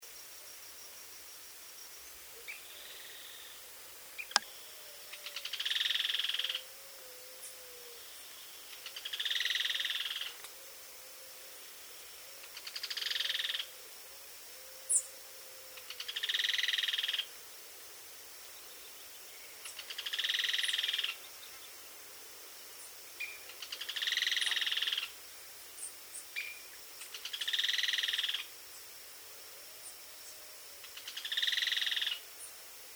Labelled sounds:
Yellow-chinned Spinetail (Certhiaxis cinnamomeus)
- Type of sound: song
- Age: adult
- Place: Rio João Mendes, Niterói, Rio de Janeiro, Brazil
- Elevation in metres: 5
- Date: 2020-07-24 08:52